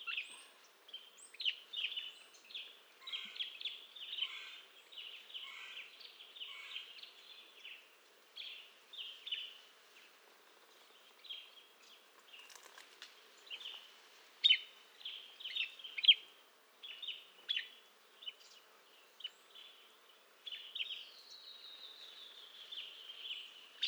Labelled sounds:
Grey Silky-flycatcher (Ptiliogonys cinereus)
- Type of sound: call